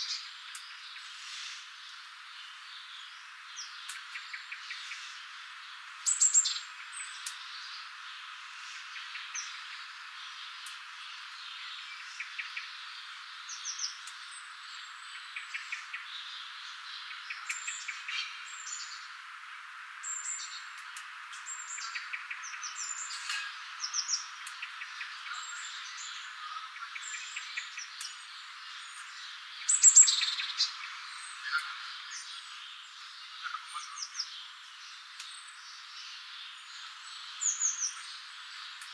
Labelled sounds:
Eurasian Blue Tit (Cyanistes caeruleus)
- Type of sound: 'alarm angry'